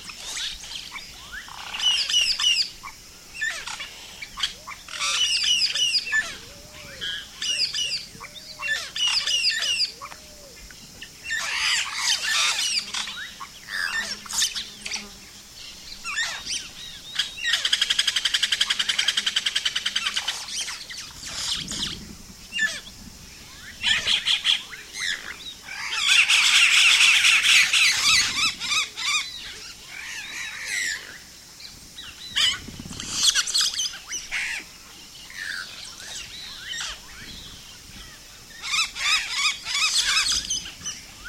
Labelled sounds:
Yellow-rumped Cacique (Cacicus cela)
- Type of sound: song